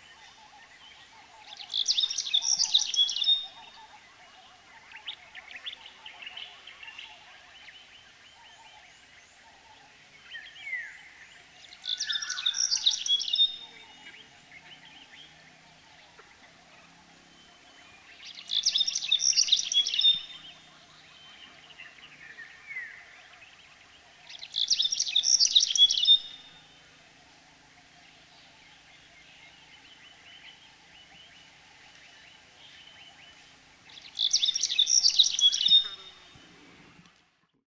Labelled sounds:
Brown-rumped Bunting (Emberiza affinis)
- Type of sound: song